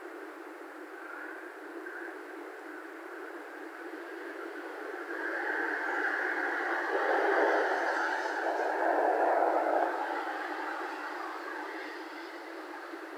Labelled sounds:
Common Blackbird (Turdus merula)